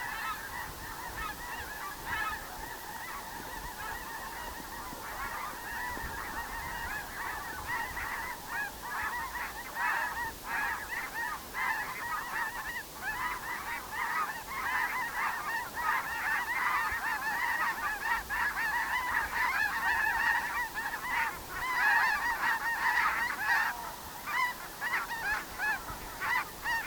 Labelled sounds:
Snow Goose (Anser caerulescens)
- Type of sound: call